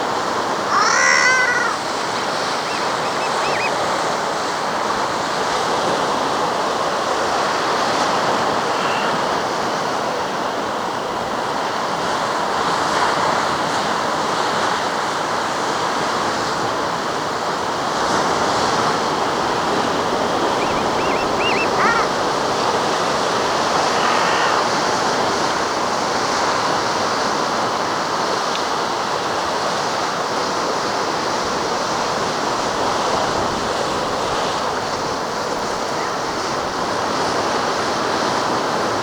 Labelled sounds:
Common Murre (Uria aalge)
- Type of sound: begging call, call
- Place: Onverdarnes, Iceland
- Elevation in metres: 0
- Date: 2018-07-17 16:00